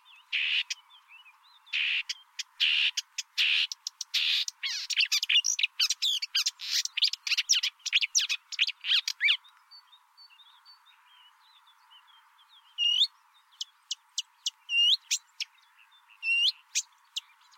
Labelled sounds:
Marsh Warbler (Acrocephalus palustris)
- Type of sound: song